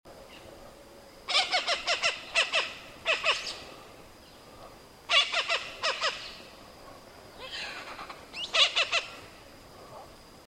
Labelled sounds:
Solomons Cockatoo (Cacatua ducorpsii)
- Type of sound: flight call
- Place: Mt Austen, Guadalcanal, Solomon Islands
- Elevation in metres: 380
- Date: 2014-09-19 08:30